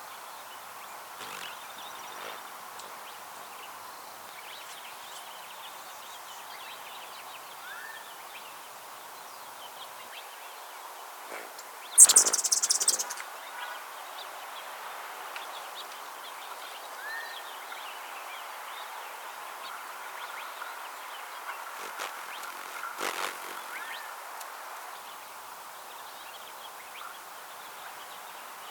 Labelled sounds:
Anna's Hummingbird (Calypte anna)
- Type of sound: call